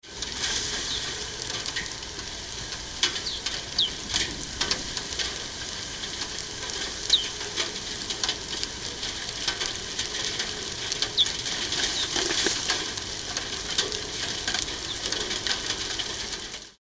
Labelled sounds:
Lapland Longspur (Calcarius lapponicus)
- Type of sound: flight call
- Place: Skärlöv, Mörbylånga Municipality, Kalmar län, Sweden
- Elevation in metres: 0
- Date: 2020-08-15 11:19